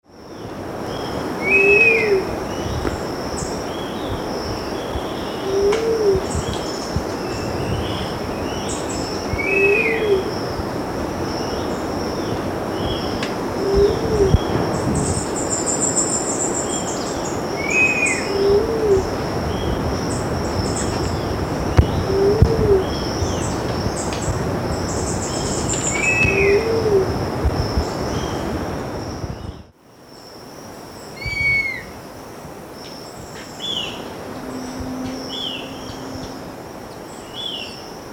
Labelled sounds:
Scaled Fruiteater (Ampelioides tschudii)
- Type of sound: song
- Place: Carchi: Chilma, Ecuador
- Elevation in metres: 1850
- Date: 2002-02-05 09:00